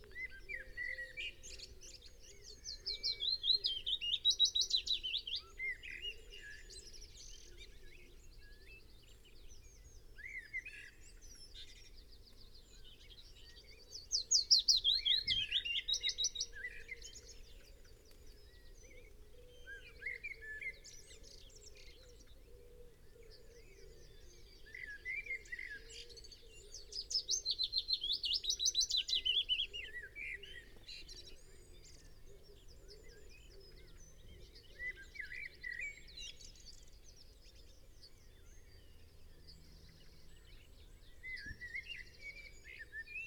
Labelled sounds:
Willow Warbler (Phylloscopus trochilus)
- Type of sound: song
- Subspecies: trochilus
- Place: Ryedale District, (near Helperthorpe), North Yorkshire, England, United Kingdom
- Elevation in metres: 80
- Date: 2019-06-01 04:43